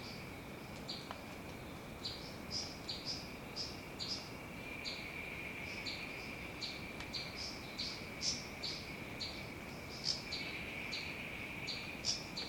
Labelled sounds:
Common Bush Tanager (Chlorospingus flavopectus)